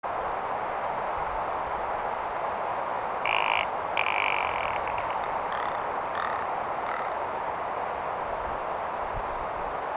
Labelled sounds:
Rock Ptarmigan (Lagopus muta)
- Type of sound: song
- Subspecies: pleskei
- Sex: male
- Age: adult
- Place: Momskiy Natsional'nyy Ulus, Sakha Republic, Russian Federation
- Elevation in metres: 1200
- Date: 2021-06-27 02:30